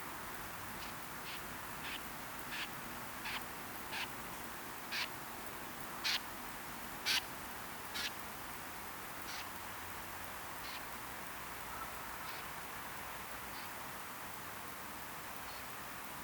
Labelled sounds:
Common Snipe (Gallinago gallinago)
- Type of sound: flight call, nocturnal flight call
- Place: Gif-sur-Yvette, Essonne, Île-de-France, France
- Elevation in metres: 60
- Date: 2020-12-08 17:30